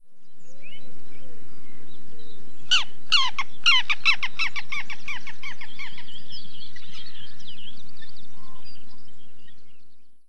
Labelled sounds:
Little Gull (Hydrocoloeus minutus)
- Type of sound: flight call
- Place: Tacumshane, Wexford, County Wexford, Ireland
- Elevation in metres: 0
- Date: 2022-06-07 05:45